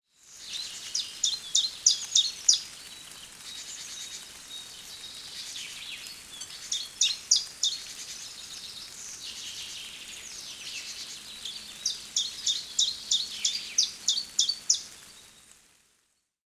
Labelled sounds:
Common Chiffchaff (Phylloscopus collybita)
- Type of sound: song
- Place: Darkesh, Maneh Va Samalqan, North Khorasan Province, Iran
- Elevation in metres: 1600
- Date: 2022-04-30 12:55